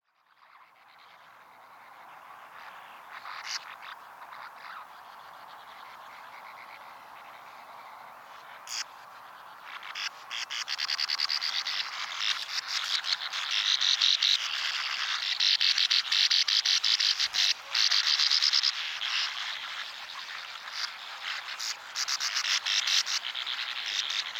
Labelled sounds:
Sand Martin (Riparia riparia)
- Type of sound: call, flight call, song
- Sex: female, male
- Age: adult
- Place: Nyköping Municipality, Södermanland County, Sweden
- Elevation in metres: 40
- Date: 2022-06-06
- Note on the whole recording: colonia de cría al amanecer ubicada en una cantera en uso